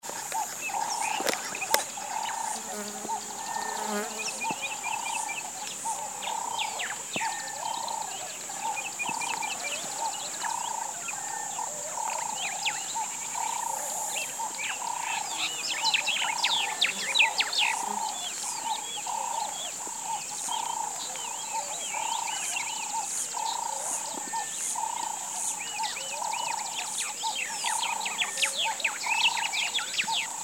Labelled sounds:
Ring-necked Dove (Streptopelia capicola)
- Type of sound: song
- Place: Gagarus, Kunene Region, Namibia
- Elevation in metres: 1300
- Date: 2019-11-03 11:00